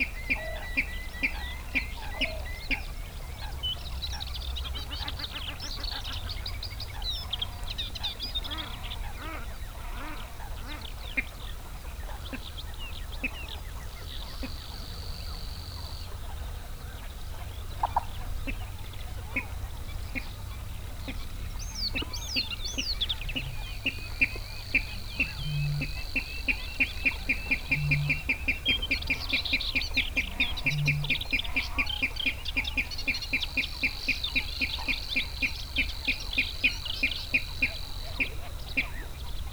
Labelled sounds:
Water Rail (Rallus aquaticus)